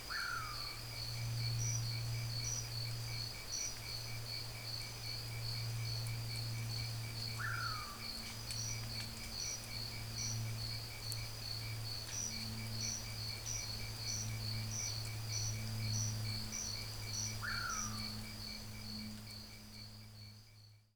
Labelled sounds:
Ocellated Poorwill (Nyctiphrynus ocellatus)
- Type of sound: song